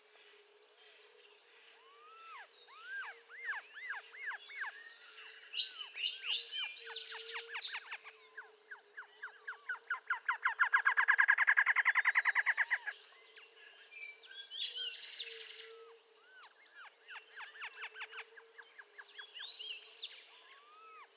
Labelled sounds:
Citreoline Trogon (Trogon citreolus)
- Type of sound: song